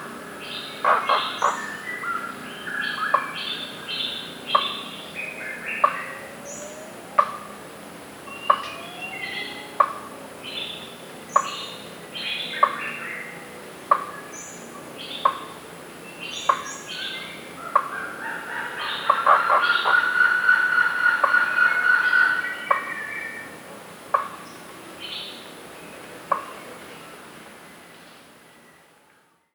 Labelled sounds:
Red-billed Malkoha (Zanclostomus javanicus)